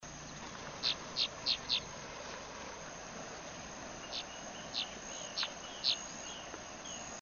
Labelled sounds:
Brown-chested Martin (Progne tapera)
- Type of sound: song
- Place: Finca San Jorge, Morelia/Caquetá, Colombia
- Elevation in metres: 240
- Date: 2020-09-25 16:30